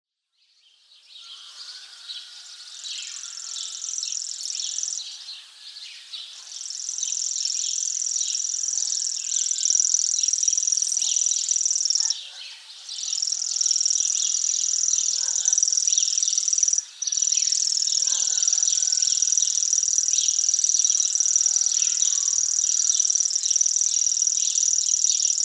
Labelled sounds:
Common Grasshopper Warbler (Locustella naevia)
- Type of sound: song
- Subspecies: straminea
- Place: Korgalzhyn, Akmola, Kazakhstan
- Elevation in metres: 320
- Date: 2013-05-08 07:00